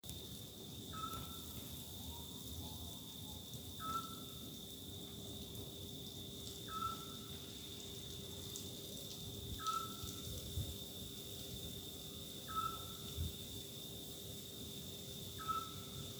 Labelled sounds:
Eurasian Scops Owl (Otus scops)
- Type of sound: song
- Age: adult
- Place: Roma, Città metropolitana di Roma Capitale, Lazio, Italy
- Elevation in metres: 50
- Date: 2023-07-20 22:31
- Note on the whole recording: Recorded that from my Occidental Aran Park Hotel room at night. The vocalization came from the trees somewhere close to the point where I recorded that. The only thing I did to the audio was a conversion from m4a to wav so I could upload that here